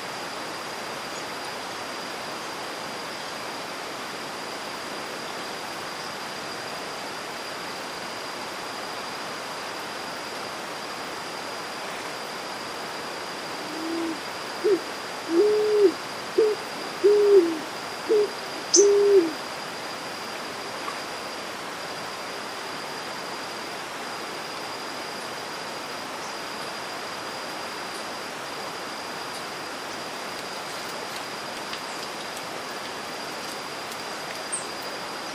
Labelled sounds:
Scaled Pigeon (Patagioenas speciosa)
- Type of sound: song